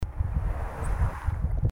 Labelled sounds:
Brewer's Sparrow (Spizella breweri)
- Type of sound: flight call
- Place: Griffith Park (near Los Angeles), Los Angeles County, California, United States
- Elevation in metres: 300
- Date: 2022-10-01 16:30